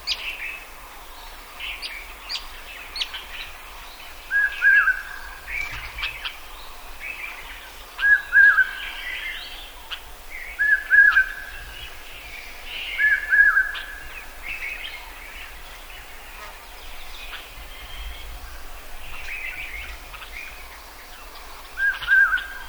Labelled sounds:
Large Hawk-Cuckoo (Hierococcyx sparverioides)
- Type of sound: song